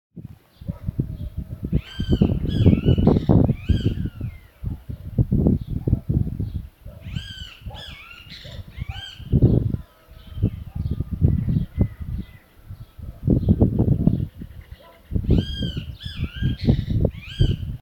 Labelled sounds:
Great Kiskadee (Pitangus sulphuratus)
- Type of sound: call
- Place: Reserva "Bajo De Bordenave" (near Bordenave), Puán, Provincia de Buenos Aires, Argentina
- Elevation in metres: 220
- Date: 2017-09-11 07:00